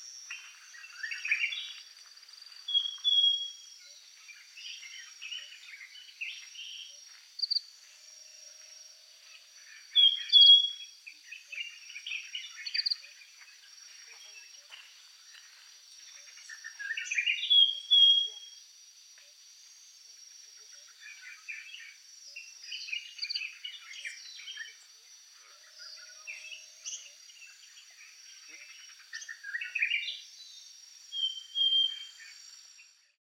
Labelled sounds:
Green Hylia (Hylia prasina)
- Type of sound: song